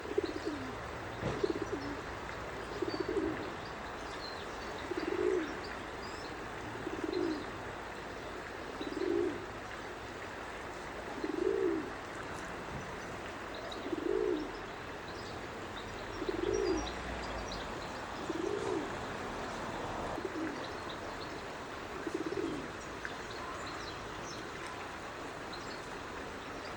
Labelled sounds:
Rock Dove (Columba livia)
- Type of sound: call
- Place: Jardim da Praça do Município, Braga, Portugal
- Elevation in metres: 180
- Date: 2017-11-29 11:38